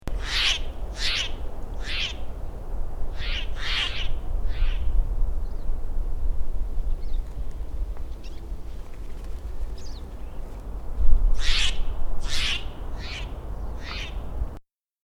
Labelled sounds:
Steller's Jay (Cyanocitta stelleri)
- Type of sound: call
- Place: El Tepozan park, Mexico
- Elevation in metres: 2600
- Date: 2011-01-16
- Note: flight